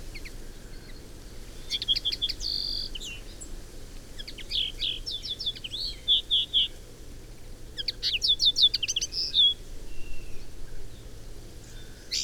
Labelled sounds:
Common Linnet (Linaria cannabina)